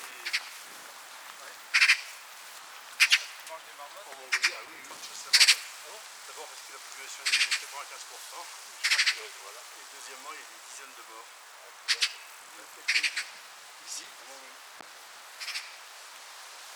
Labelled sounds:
Eurasian Magpie (Pica pica)
- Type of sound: call, flight call
- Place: Ulaanbaatar, Khan-Uul, Ulaanbaatar, Mongolia
- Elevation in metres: 2000
- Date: 2022-08-25 12:00